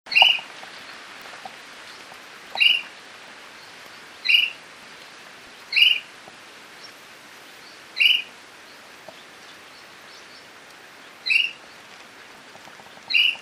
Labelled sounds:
Short-crested Flycatcher (Myiarchus ferox)
- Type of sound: song
- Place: Nerópolis, Goiás-Fundação Paulo de Tarso, Brazil
- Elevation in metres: 850
- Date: 2017-08-12 11:05